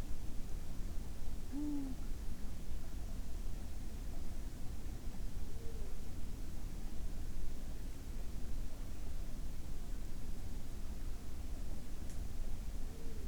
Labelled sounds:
Long-eared Owl (Asio otus)